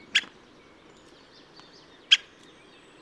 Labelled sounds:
White-backed Woodpecker (Dendrocopos leucotos)
- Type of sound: call
- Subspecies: uralensis
- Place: Bjelaja Uba, Kazakhstan
- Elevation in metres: 738
- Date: 2011-05-20 08:05